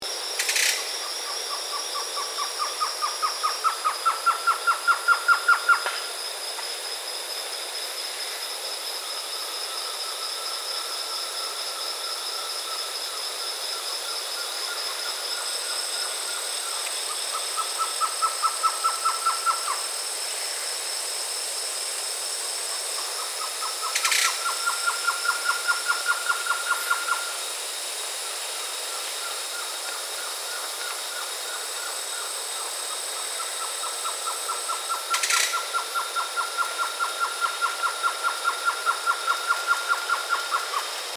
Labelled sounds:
Blue-crowned Trogon (Trogon curucui)
- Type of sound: song
- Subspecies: peruvianus
- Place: Yasuní Research Station, Parque Nacional Yasuní, Orellana, Ecuador
- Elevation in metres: 280
- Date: 2008-01-08 10:30